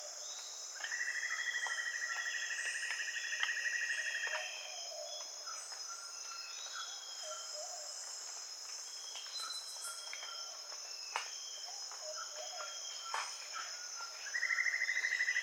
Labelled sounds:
White-necked Puffbird (Notharchus hyperrhynchus)
- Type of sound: song
- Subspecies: hyperrhynchus
- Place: San Jose de Payamino (near San José de Payamino), Cantón de Loreto, Orellana, Ecuador
- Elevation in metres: 320
- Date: 2023-08-30 06:00